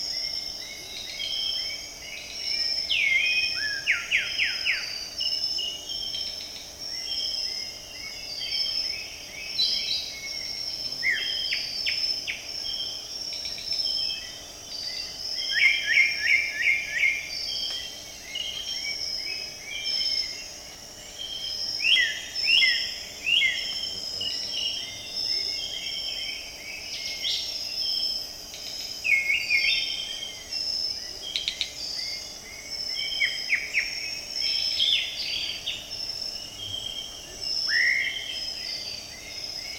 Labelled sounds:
Lawrence's Thrush (Turdus lawrencii)